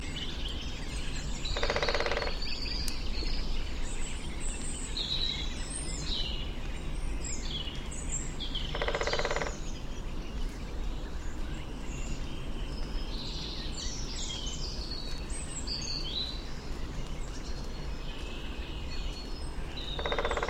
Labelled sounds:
Great Spotted Woodpecker (Dendrocopos major)
- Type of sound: drumming
- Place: Valle du gesvres entre pont de forges et Pont de la Verriere, La Chapelle-sur-Erdre, Loire-Atlantique, Pays de la Loire, France
- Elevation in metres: 10
- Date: 2016-01-10 09:30